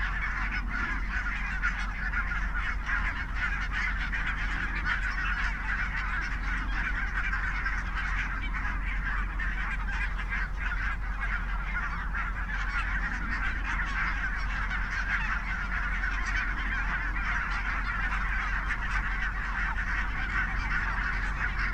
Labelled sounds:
Barnacle Goose (Branta leucopsis)